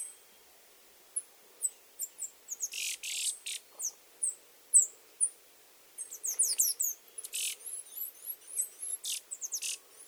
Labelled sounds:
Brassy-breasted Tanager (Tangara desmaresti)